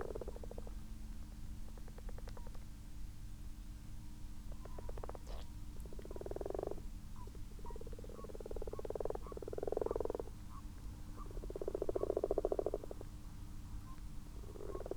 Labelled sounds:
Common Frog (Rana temporaria)
- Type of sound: advertisement call